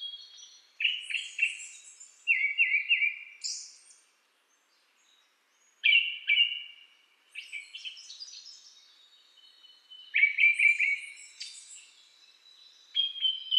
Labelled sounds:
Black Thrush (Turdus infuscatus)
- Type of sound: song